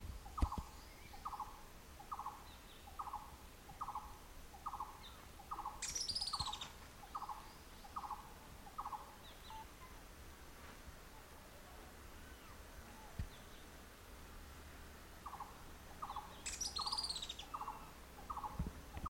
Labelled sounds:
Asian Emerald Cuckoo (Chrysococcyx maculatus)
- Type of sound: call
- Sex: male
- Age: adult
- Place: latpanchar, Darjeeling, West Bengal, India
- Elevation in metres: 1000
- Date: 2022-04-02 09:30